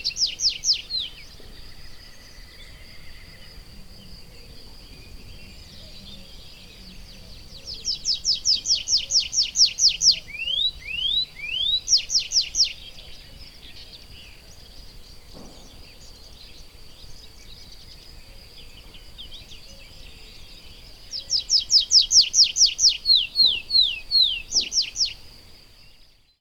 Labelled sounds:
Tree Pipit (Anthus trivialis)
- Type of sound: song